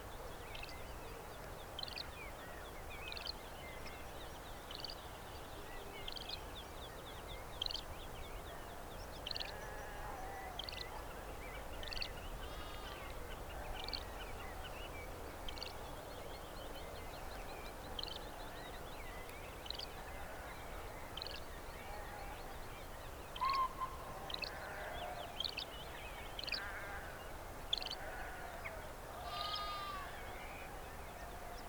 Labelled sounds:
Great Grey Shrike (Lanius excubitor)